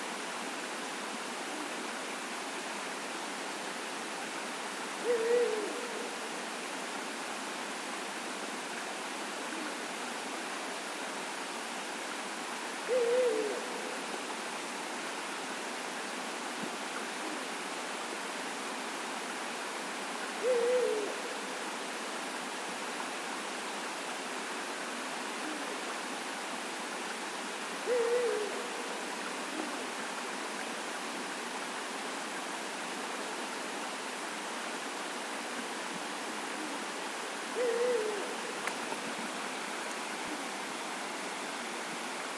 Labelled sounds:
Eurasian Eagle-Owl (Bubo bubo)
- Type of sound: song